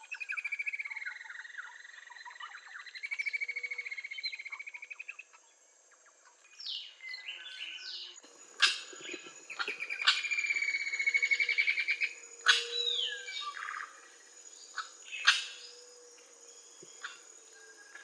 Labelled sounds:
Straight-billed Woodcreeper (Dendroplex picus)
- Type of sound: song